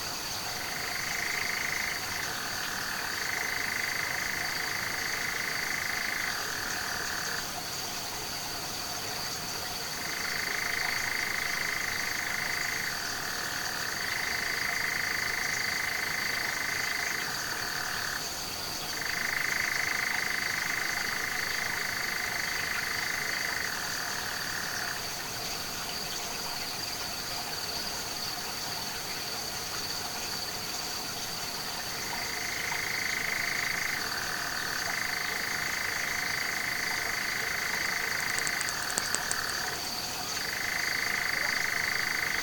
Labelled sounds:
European Nightjar (Caprimulgus europaeus)
- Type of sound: song